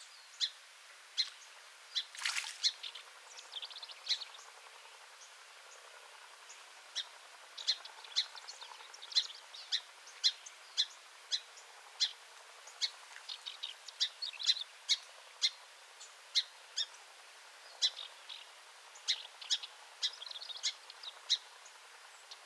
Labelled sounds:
Song Sparrow (Melospiza melodia)
- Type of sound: call